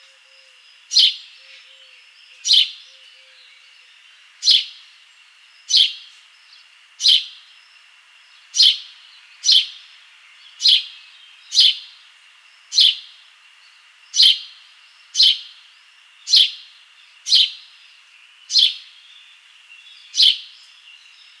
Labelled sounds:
House Sparrow (Passer domesticus)
- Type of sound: call
- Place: Montpellier, Hérault, Occitanie, France
- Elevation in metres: 40
- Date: 2023-05-06 07:19